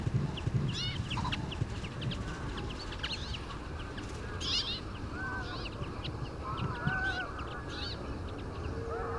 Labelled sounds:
Brambling (Fringilla montifringilla)
- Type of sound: flight call
- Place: Montfoort, Montfoort, Utrecht, Netherlands
- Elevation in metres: 0
- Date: 2021-10-17 08:27